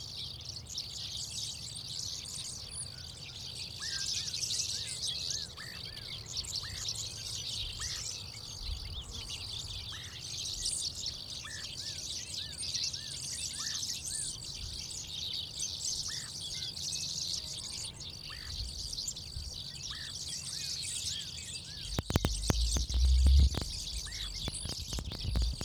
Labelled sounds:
Dickcissel (Spiza americana)
- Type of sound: song